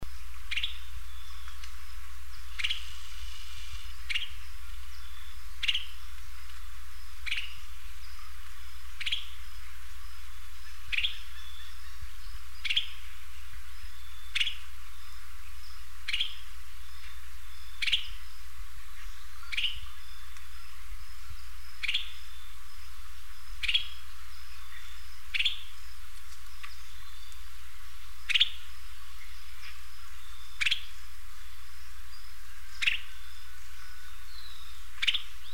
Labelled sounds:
Western Tanager (Piranga ludoviciana)
- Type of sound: call
- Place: Comondu, Baja Sur, Mexico
- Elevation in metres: 200
- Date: 2007-03-17 08:30
- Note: edited for power line feedback